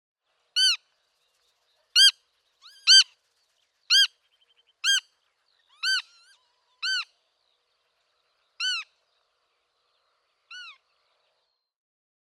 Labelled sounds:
Black-tailed Godwit (Limosa limosa)
- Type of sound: alarm call, flight call
- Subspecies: limosa
- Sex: male
- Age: adult
- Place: Powiat łowicki, województwo łódzkie, Poland
- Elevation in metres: 80
- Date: 2020-06-20 19:00